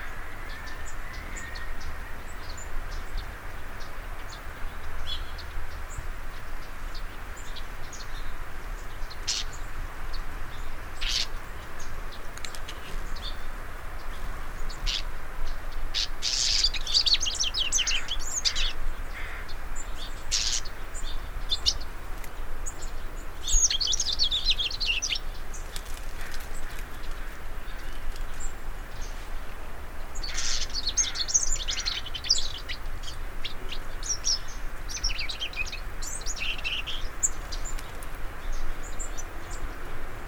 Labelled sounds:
Bewick's Wren (Thryomanes bewickii)